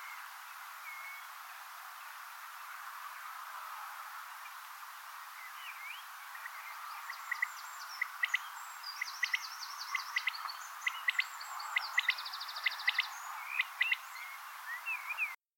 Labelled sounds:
Common Quail (Coturnix coturnix)
- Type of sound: song